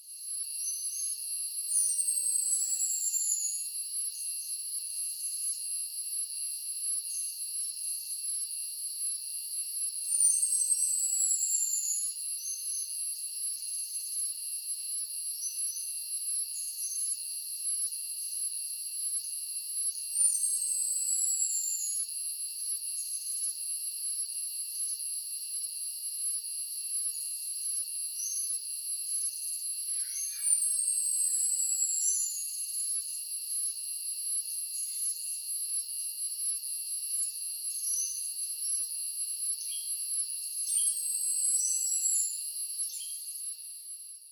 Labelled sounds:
Scarlet-backed Flowerpecker (Dicaeum cruentatum)
- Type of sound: call
- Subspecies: cruentatum
- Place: Phou Chomphet, Luang Prabang, Laos
- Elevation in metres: 320
- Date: 2021-08-09 07:15
- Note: Seen poorly, high up in rather dense foliage in trees; ID based on song but not sure other flowerpeckers can be excluded?